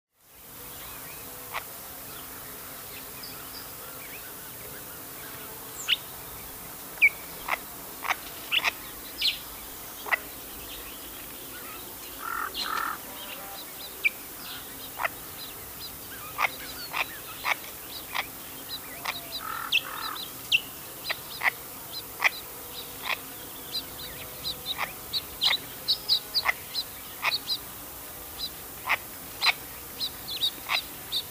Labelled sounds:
White-tailed Kite (Elanus leucurus)
- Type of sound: call
- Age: adult
- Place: Proctor Valley Rd, San Diego County, California, United States
- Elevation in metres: 170
- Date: 2020-06-30 06:31